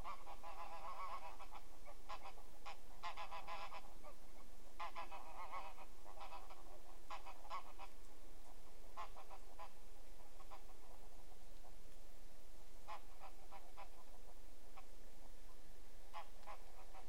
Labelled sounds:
Greylag Goose (Anser anser)
- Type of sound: call